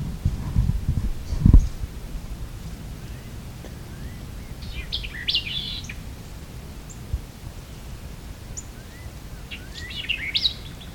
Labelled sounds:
White-eyed Vireo (Vireo griseus)
- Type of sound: song